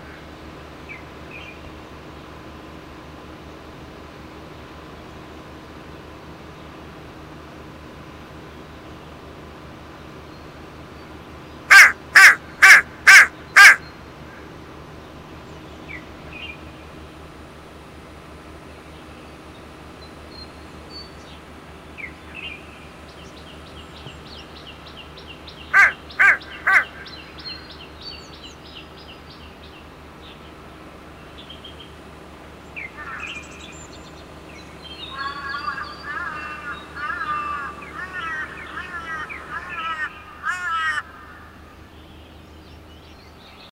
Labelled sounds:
Large-billed Crow (Corvus macrorhynchos)
- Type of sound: call